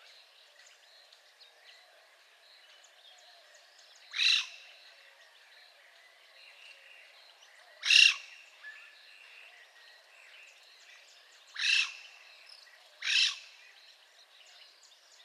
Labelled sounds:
Black-throated Magpie-Jay (Calocitta colliei)
- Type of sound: call